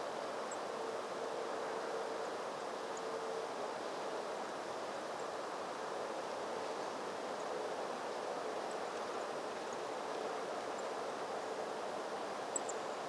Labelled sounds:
Song Thrush (Turdus philomelos)
- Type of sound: nocturnal flight call